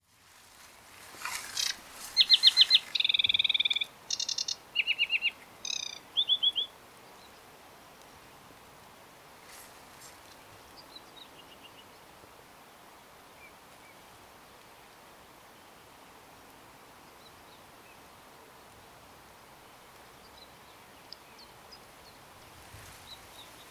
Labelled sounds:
Aquatic Warbler (Acrocephalus paludicola)
- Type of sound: song
- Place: Teilma, Elva Parish, Tartu County, Estonia
- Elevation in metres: 30
- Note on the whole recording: The location is unexact for protection